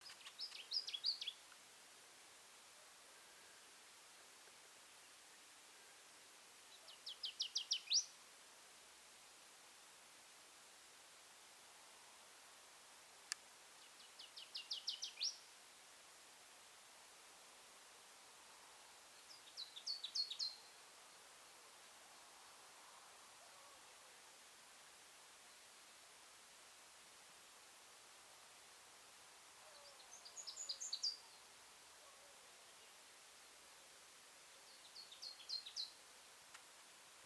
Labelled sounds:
Brown Woodland Warbler (Phylloscopus umbrovirens)
- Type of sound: song
- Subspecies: yemenensis
- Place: Abha, Aseer Province, Saudi Arabia
- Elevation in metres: 2600
- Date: 2020-01-04 08:00